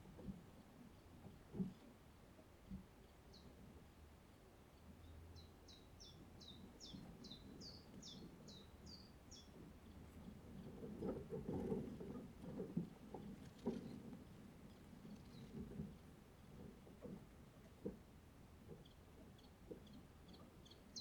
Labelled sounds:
Common Chiffchaff (Phylloscopus collybita)
- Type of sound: call, song
- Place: Bobingen / Schwettinger -in Bayern, Germany
- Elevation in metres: 516
- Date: 2022-07-17 16:00